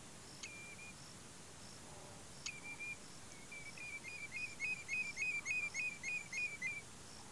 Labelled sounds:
Common Redshank (Tringa totanus)
- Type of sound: song
- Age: adult
- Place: Montsià (near Els Muntells), Tarragona, Catalunya, Spain
- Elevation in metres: 0
- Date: 2022-05-20 07:30